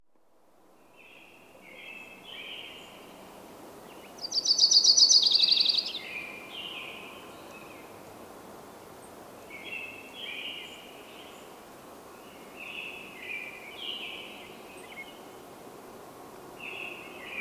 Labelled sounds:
Myrtle Warbler (Setophaga coronata)
- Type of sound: song
- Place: Dromore Trails Middle Loop, Canada
- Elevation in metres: 20
- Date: 2021-04-30 08:42